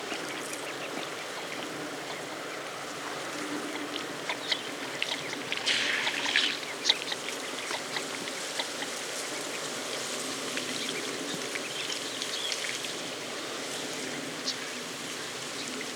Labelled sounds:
Northern Shoveler (Spatula clypeata)
- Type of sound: song
- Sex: female, male
- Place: Tiercé, Maine-et-Loire, Pays de la Loire, France
- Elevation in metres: 20
- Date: 2019-05-25 02:00